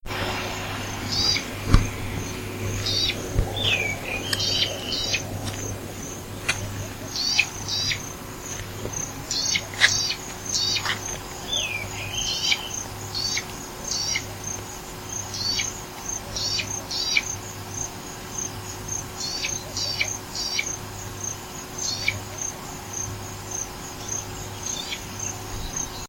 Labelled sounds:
Grey-backed Camaroptera (Camaroptera brevicaudata)
- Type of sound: call
- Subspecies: sharpei
- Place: Kavango, Namibia
- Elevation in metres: 1100
- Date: 2009-10-29 06:35